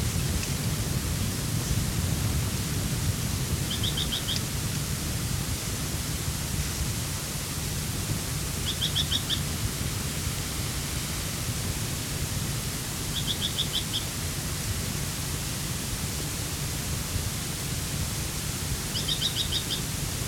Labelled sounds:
Vilcabamba Tapaculo (Scytalopus urubambae)
- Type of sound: call